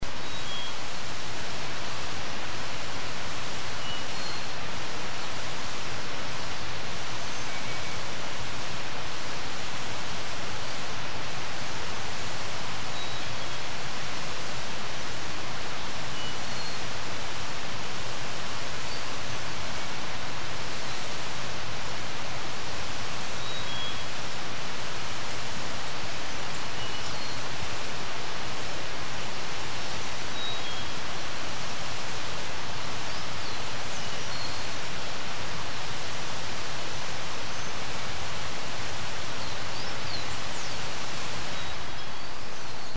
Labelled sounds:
Black-faced Solitaire (Myadestes melanops)
- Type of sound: song
- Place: Trogon Lodge, W Cerro de la Muerte, San Jose Prov., Costa Rica
- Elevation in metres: 2475
- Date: 2001-03-22 05:30
- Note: Natural song from over brook